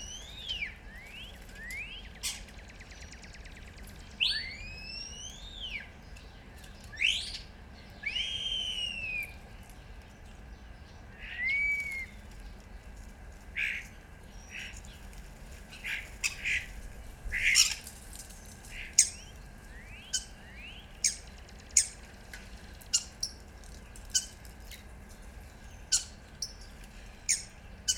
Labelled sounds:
Common Starling (Sturnus vulgaris)